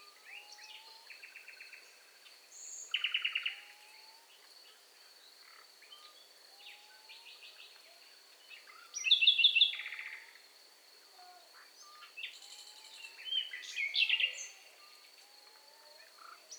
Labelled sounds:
Common Nightingale (Luscinia megarhynchos)